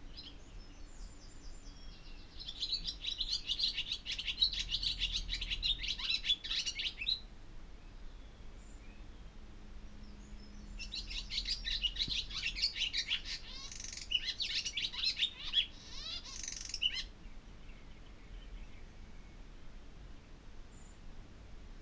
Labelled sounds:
Barn Swallow (Hirundo rustica)
- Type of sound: song